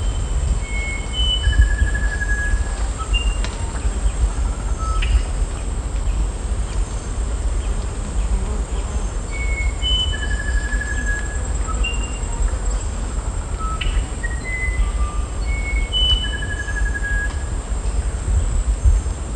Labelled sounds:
Musician Wren (Cyphorhinus arada)
- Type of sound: song